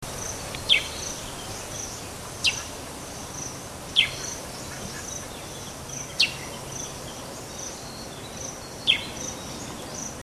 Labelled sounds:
Southern Grey-headed Sparrow (Passer diffusus)
- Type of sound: Song
- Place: hrs Zambia Xanadu Farm, Lusaka
- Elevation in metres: 1400
- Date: 2010-01-06 10:45